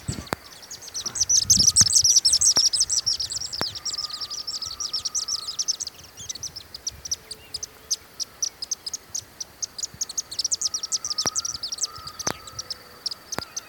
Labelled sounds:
Sick's Swift (Chaetura meridionalis)
- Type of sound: call
- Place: Campito, San Carlos del Apa, Concepción, Paraguay
- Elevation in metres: 320
- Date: 2014-09-15 17:00